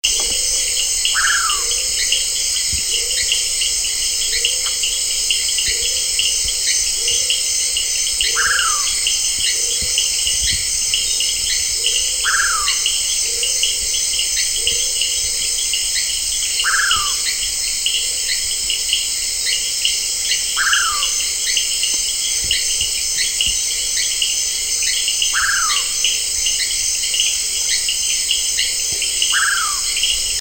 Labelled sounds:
Ocellated Poorwill (Nyctiphrynus ocellatus)
- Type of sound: song
- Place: Pacajá, Pacajá, Pará, Brazil
- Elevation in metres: 110
- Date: 2015-01-28 19:00